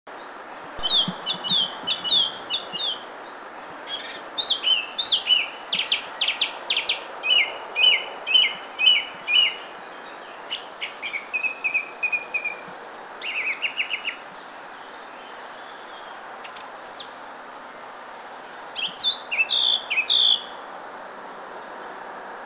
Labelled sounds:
Song Thrush (Turdus philomelos)
- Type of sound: song
- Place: Viersel, Antwerp, Flanders, Belgium
- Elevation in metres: 10
- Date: 2010-05-15 08:00